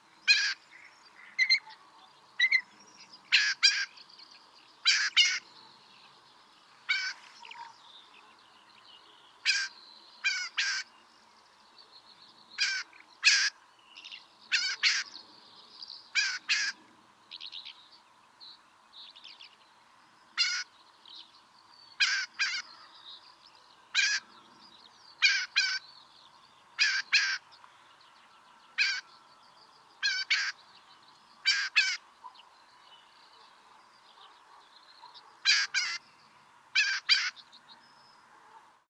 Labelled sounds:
Great Grey Shrike (Lanius excubitor)
- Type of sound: song